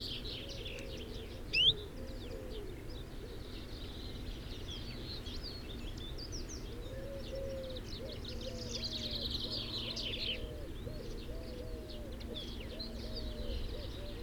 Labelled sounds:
Common Chiffchaff (Phylloscopus collybita)
- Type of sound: call
- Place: Ryedale District (near Helperthorpe), North Yorkshire, England, United Kingdom
- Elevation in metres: 80
- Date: 2017-05-28 07:30